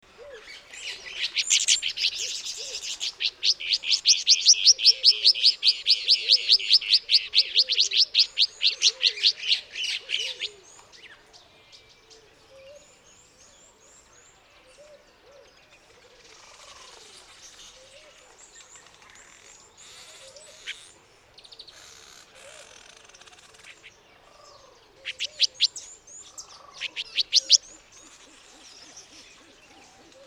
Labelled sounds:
Green-backed Eremomela (Eremomela canescens)
- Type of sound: call, song
- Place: Simbo Resort, Lake Langano, Ethiopia
- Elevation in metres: 1600
- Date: 2014-12-28 11:00
- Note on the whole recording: song? and calls from a pair of birds moving at mid height to high in tall trees on a resort compound adjacent to the lake, given in response to playback